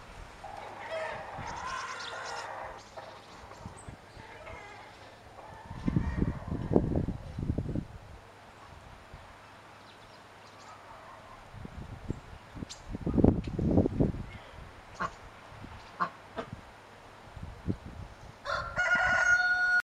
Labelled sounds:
Great Tit (Parus major)
- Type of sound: subsong